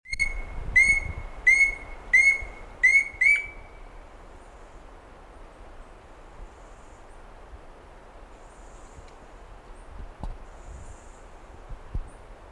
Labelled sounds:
Chestnut-naped Antpitta (Grallaria nuchalis)